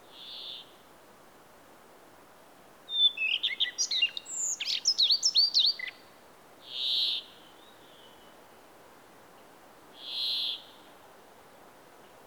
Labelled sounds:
Common Redstart (Phoenicurus phoenicurus)
- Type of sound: song